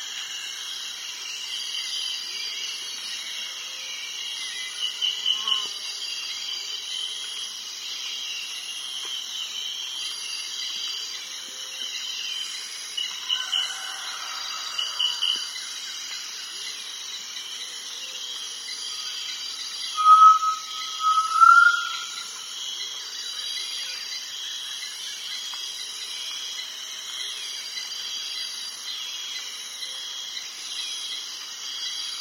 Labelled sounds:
Undulated Tinamou (Crypturellus undulatus)
- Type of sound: song